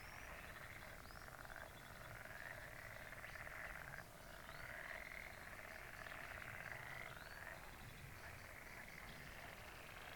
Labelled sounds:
Baillon's Crake (Zapornia pusilla)
- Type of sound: song